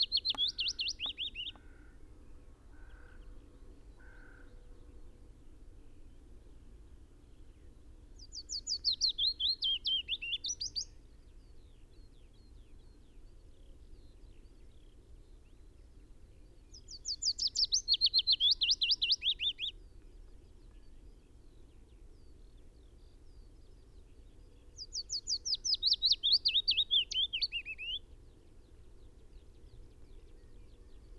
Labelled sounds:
Willow Warbler (Phylloscopus trochilus)
- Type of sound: song